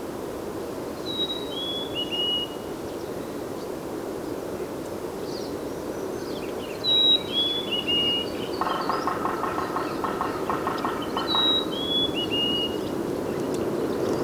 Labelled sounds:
Mountain Chickadee (Poecile gambeli)
- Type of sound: song